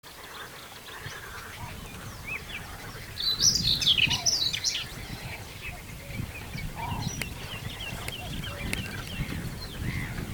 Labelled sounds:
Great Crested Grebe (Podiceps cristatus)
- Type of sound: call
- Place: Dombarovsky District, Orenburgskaya oblast, Russian Federation
- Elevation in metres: 280
- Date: 2014-05-18 06:00